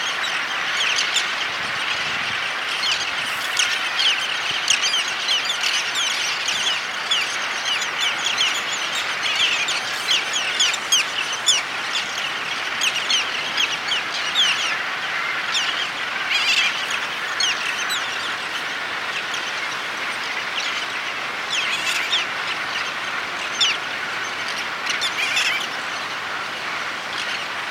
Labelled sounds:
Sooty Tern (Onychoprion fuscatus)
- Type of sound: flight call
- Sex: female, male
- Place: Bird Island, South Africa
- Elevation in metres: 10
- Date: 2015-08-11 20:30
- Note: Calls given at night as two adults arrived to roost among breeding Roseate Terns. Antarctic Terns were perched nearby. The Sooty Terns flew around for 15 odd minutes before settling. They were present at the colony for at least two days